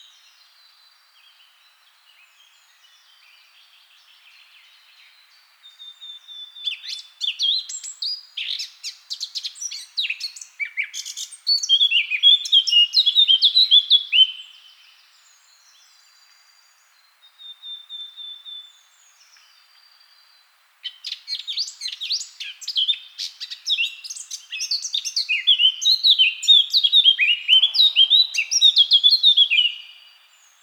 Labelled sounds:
Eurasian Blackcap (Sylvia atricapilla)
- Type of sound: song